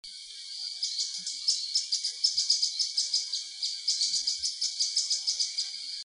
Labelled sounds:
Saw-billed Hermit (Ramphodon naevius)
- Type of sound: song
- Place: Eldorado, Sao Paulo State, Brazil
- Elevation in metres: 45